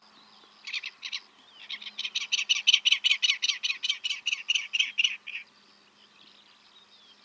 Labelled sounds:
Great Spotted Cuckoo (Clamator glandarius)
- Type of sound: call, song
- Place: Campo de Belchite (near Codo), Zaragoza, Aragon, Spain
- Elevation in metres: 260
- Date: 2022-05-18 06:00